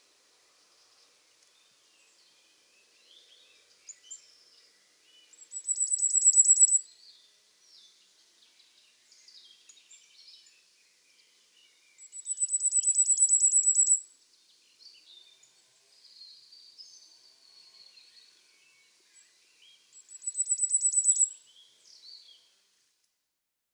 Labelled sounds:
Common Firecrest (Regulus ignicapilla)
- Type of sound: song